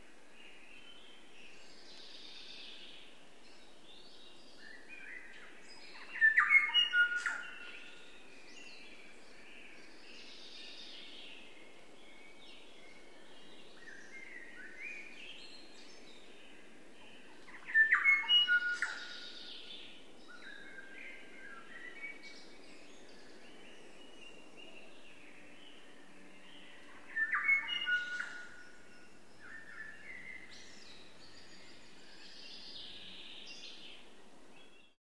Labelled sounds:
New Zealand Bellbird (Anthornis melanura)
- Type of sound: song